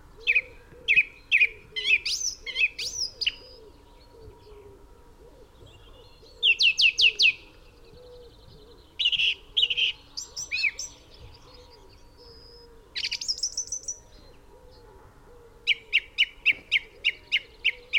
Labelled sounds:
Song Thrush (Turdus philomelos)
- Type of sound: song